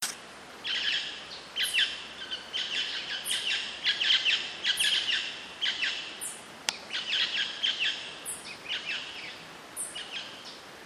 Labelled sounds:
Scaly-headed Parrot (Pionus maximiliani)
- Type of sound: flight call
- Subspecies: melanoblepharus
- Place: Balneário Camboriú, Balneário Camboriú, Santa Catarina, Brazil
- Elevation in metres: 70
- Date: 2014-08-21 16:00